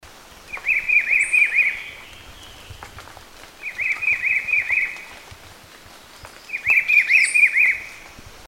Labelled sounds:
Rufous-browed Peppershrike (Cyclarhis gujanensis)
- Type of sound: song
- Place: Itatiaia National Park, RJ, Brazil
- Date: 2008-10-26 11:00